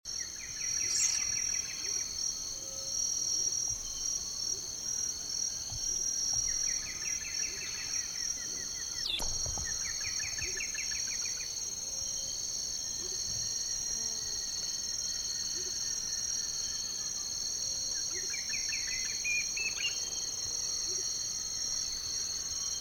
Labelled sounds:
Dusky Antbird (Cercomacroides tyrannina)
- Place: PNN Chiribiquete, cunaré- Amú, Colombia
- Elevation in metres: 350
- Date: 2001-01-02